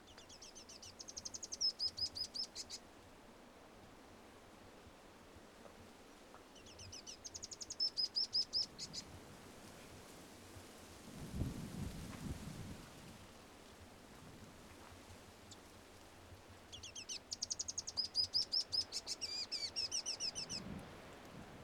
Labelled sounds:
Cuban Gnatcatcher (Polioptila lembeyei)
- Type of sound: song
- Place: Cayo Paredon Grande, Camaguey, Cuba
- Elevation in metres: 0
- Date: 2006-01-22 08:00